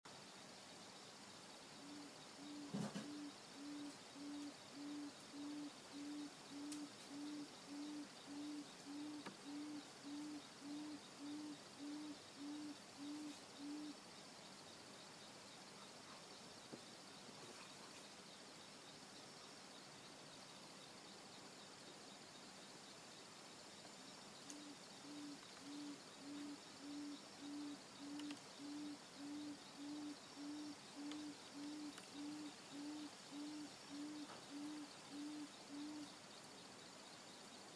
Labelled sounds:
Tawny Frogmouth (Podargus strigoides)
- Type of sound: call
- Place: Broome Bird Observatory, Western Australia, Australia
- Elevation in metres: 20
- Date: 2018-12-10 23:43
- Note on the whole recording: Call amplified 10dB